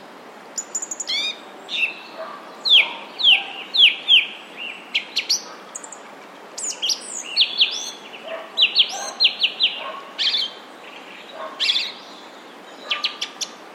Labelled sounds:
Song Thrush (Turdus philomelos)
- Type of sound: song